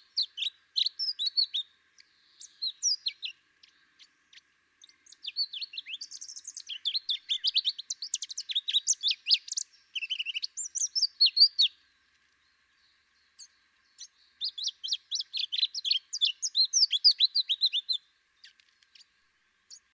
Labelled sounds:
Pallas's Leaf Warbler (Phylloscopus proregulus)
- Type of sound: song